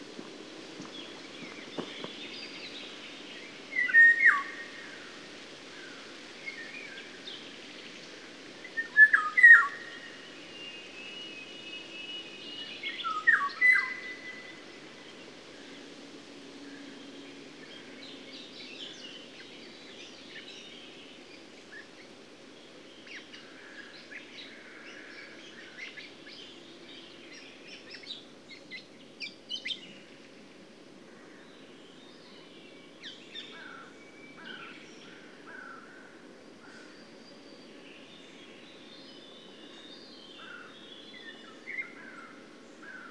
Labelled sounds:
Eurasian Golden Oriole (Oriolus oriolus)
- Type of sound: call, song
- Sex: female, male
- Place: Dosolo, Provincia di Mantova, Lombardia, Italy
- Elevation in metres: 30
- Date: 2019-06-13 09:00